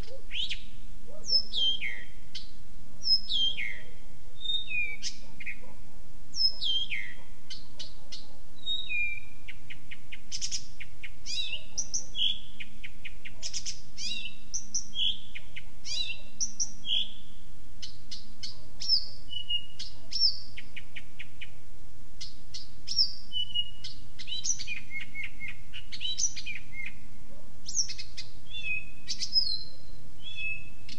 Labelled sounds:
Blyth's Reed Warbler (Acrocephalus dumetorum)
- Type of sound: song